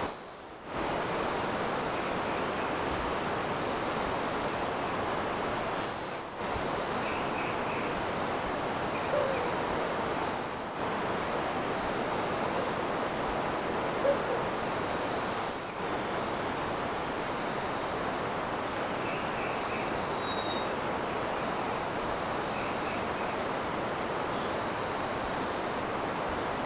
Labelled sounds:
Long-tailed Bush Warbler (Locustella caudata)
- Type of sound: song